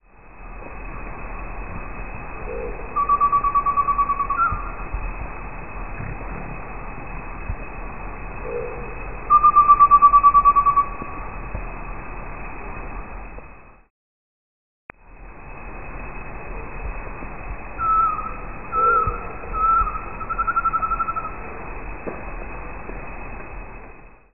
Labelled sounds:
Amazonian Pygmy Owl (Glaucidium hardyi)
- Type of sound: call, song
- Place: Manaus. INPA tower on ZF-2, Brazil
- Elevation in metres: 110
- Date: 2020-03-07 22:00